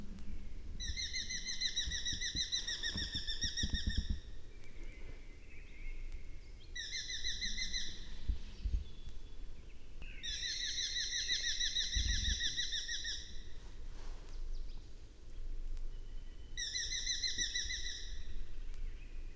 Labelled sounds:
Eurasian Hobby (Falco subbuteo)
- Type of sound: call
- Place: Rödingehult, Kinda Municipality, Östergötlands län, Sweden
- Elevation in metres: 200
- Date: 2021-05-22 22:30